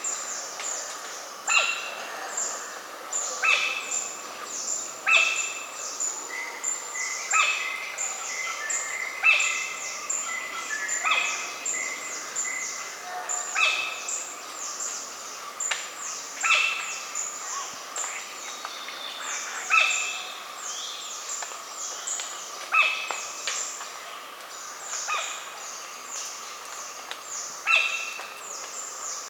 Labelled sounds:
White-bellied Woodpecker (Dryocopus javensis)
- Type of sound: song